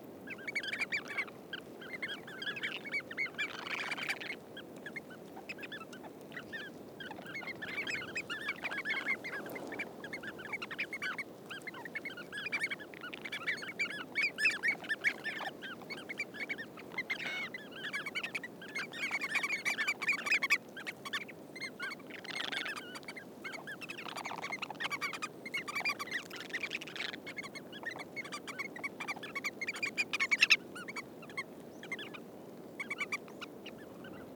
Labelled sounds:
Common Redshank (Tringa totanus)
- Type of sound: call